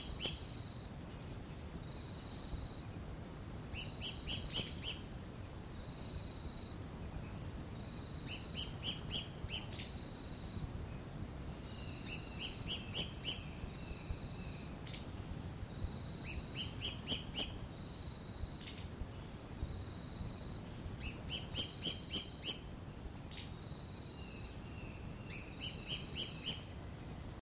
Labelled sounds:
Streak-capped Treehunter (Thripadectes virgaticeps)
- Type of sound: Raspy song